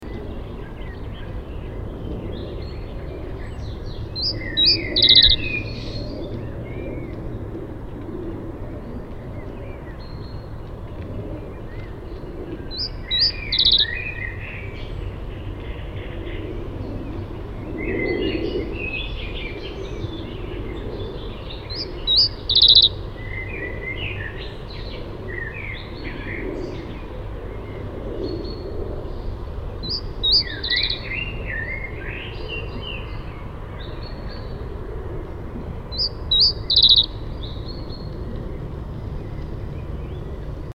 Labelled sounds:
Common Reed Bunting (Emberiza schoeniclus)
- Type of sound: song
- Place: Årike fyris (near Uppsala), Uppsala, Uppsala län, Sweden
- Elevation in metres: 0
- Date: 2019-05-28 18:30